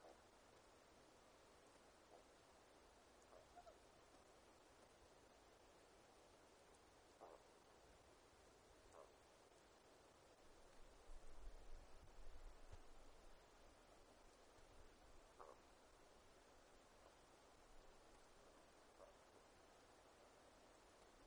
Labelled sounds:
Northern Raven (Corvus corax)
- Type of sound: call